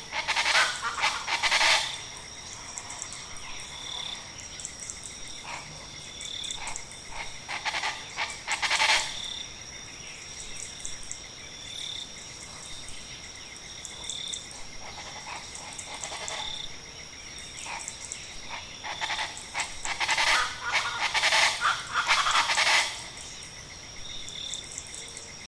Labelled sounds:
Colombian Chachalaca (Ortalis columbiana)
- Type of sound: song